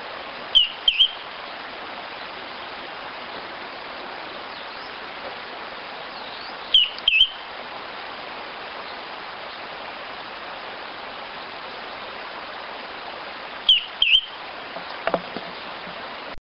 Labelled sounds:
Ferruginous Antbird (Drymophila ferruginea)
- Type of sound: song